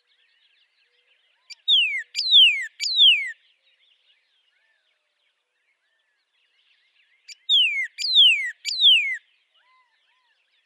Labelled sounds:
Pyrrhuloxia (Cardinalis sinuatus)
- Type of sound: song